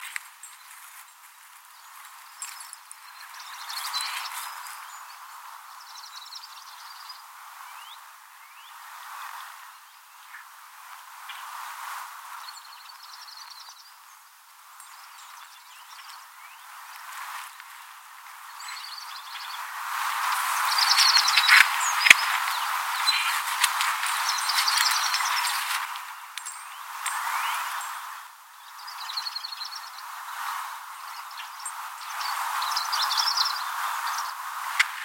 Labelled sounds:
Dark-eyed Junco (Junco hyemalis)
- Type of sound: song
- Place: Peterborough, Peterborough County, Ontario, Canada
- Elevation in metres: 220
- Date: 2016-03-08 08:30
- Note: Singing from maple tree